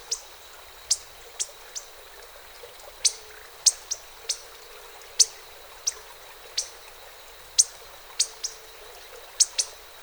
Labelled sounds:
Magpie Tanager (Cissopis leverianus)
- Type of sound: call